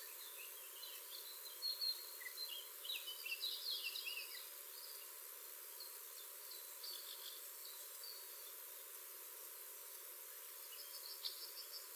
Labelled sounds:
Eurasian Blackcap (Sylvia atricapilla)
- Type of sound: song